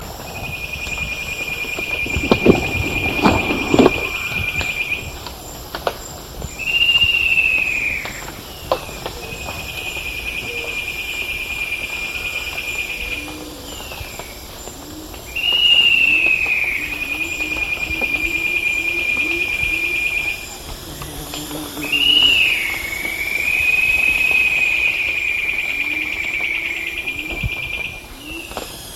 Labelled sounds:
Ochre-collared Monarch (Arses insularis)
- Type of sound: song
- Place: Waropen Atas, Papua, Indonesia
- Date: 2007-05-03 07:25